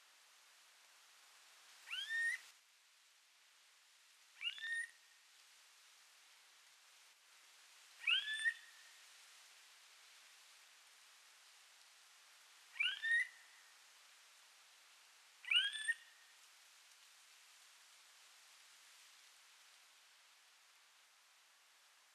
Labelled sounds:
Smooth-billed Ani (Crotophaga ani)
- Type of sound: call